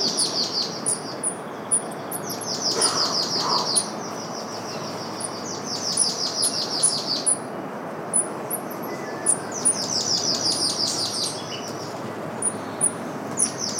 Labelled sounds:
Rifleman (Acanthisitta chloris)